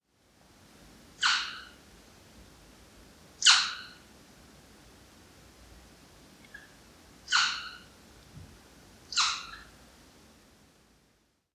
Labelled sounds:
Boreal Owl (Aegolius funereus)
- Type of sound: call
- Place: Bullmark, Umeå Municipality, Västerbotten County, Sweden
- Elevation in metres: 70
- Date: 2022-11-17 03:00